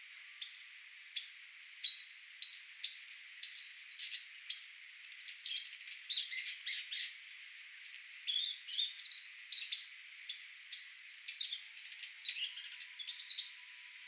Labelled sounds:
Olive-backed Sunbird (Cinnyris jugularis)
- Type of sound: call